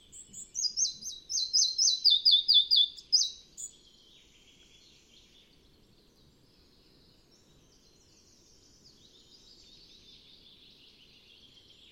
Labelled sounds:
Red-breasted Flycatcher (Ficedula parva)
- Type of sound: song
- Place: Vänersborg Municipality, Västra Götalands län, Sweden
- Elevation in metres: 70
- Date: 2020-06-02 09:00